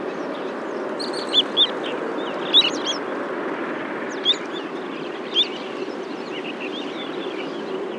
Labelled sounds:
Little Ringed Plover (Charadrius dubius)
- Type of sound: alarm call
- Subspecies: jerdoni
- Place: San Tin Fishponds, New Territories, Hong Kong, China
- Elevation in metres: 0
- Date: 2020-11-12 09:00